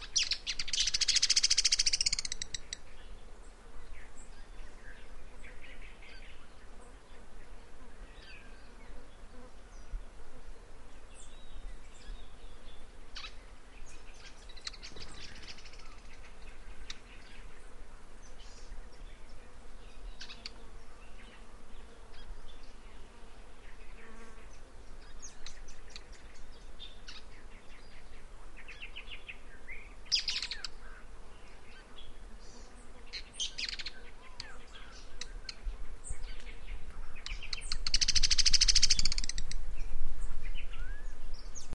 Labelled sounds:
Necklaced Spinetail (Synallaxis stictothorax)
- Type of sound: call, song
- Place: Bosques del Pómac, Ferreñafe, Lambayeque, Peru
- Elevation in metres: 70
- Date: 2011-05-11 11:09
- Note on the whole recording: Dry equatorial forest. Bird near its globular mudnest. Dry ticking notes leading up to its loud rattle